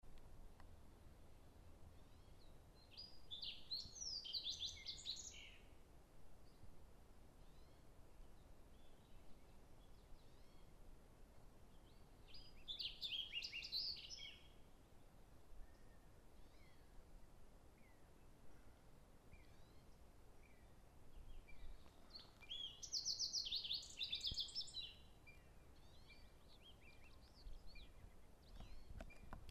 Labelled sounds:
Thick-billed Fox Sparrow (Passerella megarhyncha)
- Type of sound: song, primary song
- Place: Mill Creek, Tehema County, California, United States
- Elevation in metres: 1219
- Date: 2010-06-30
- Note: P.i. megarhyncha (thick-billed form). Shrub field habitat containing Ceanothus Cordulatus (Mountain Whitethron)